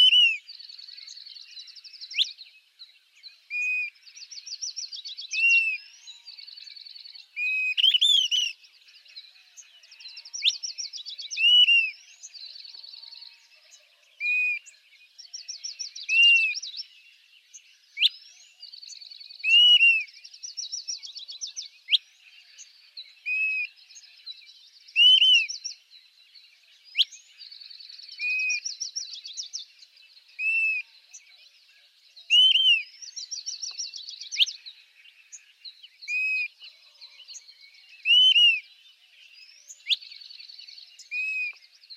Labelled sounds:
Dusky-capped Flycatcher (Myiarchus tuberculifer)
- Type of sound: dawn song